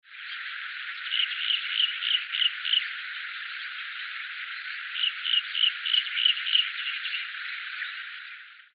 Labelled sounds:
Brown-tailed Apalis (Apalis flavocincta)
- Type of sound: call
- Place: Samburu, Kenya
- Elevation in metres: 850
- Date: 2015-05-02 16:50
- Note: Recorded in thick bush, northeast of Koitigor Hill